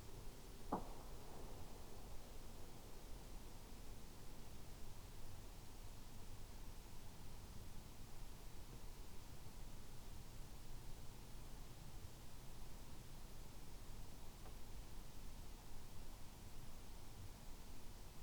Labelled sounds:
Ural Owl (Strix uralensis)
- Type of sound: song